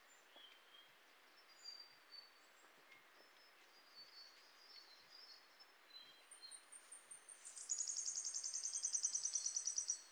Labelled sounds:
Gansu Leaf Warbler (Phylloscopus kansuensis)
- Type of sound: song